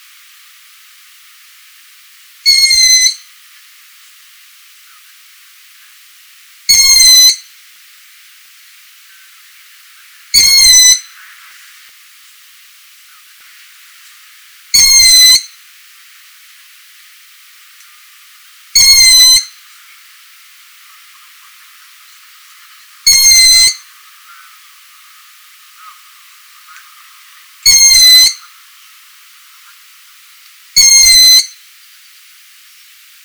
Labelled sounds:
Long-eared Owl (Asio otus)
- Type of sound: begging call